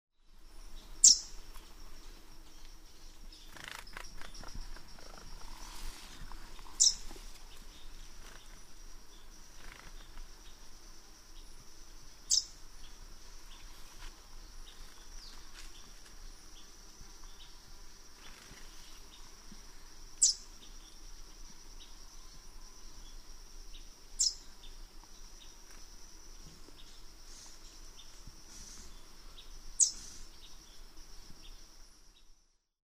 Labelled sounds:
Pink-headed Warbler (Cardellina versicolor)
- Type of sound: call
- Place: Vega del Volcan, San Marcos, Guatemala
- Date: 2024-02-14 16:00